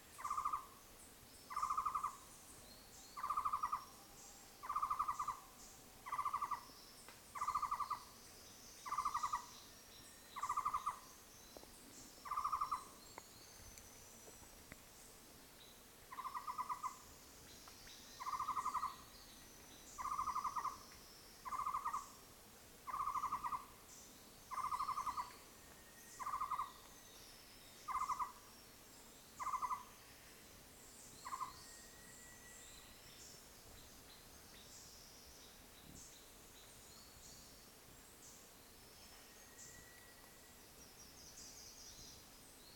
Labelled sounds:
Tepui Antpitta (Myrmothera simplex)
- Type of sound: call